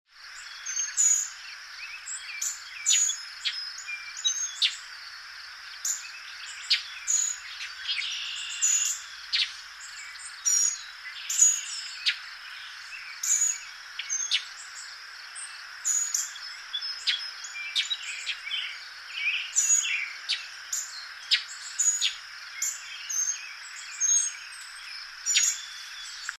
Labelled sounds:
Northern Mockingbird (Mimus polyglottos)
- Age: juvenile
- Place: Lower Moreland (near Huntingdon Valley), Montgomery, Pennsylvania, United States
- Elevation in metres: 40
- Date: 2012-06-13 07:30